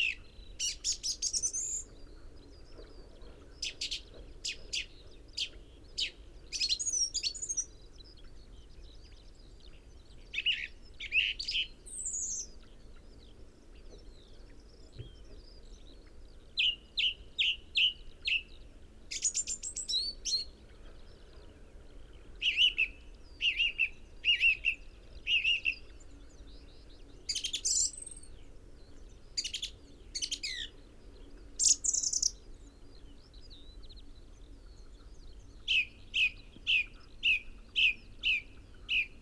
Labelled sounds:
Song Thrush (Turdus philomelos)
- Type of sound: song